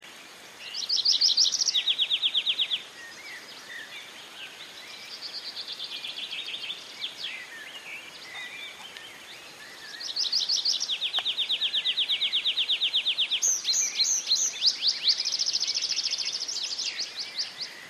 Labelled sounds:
Tree Pipit (Anthus trivialis)
- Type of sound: song
- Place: Myksvoll, Lindaas, Hordaland, Norway
- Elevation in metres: 20
- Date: 2011-05-13 12:00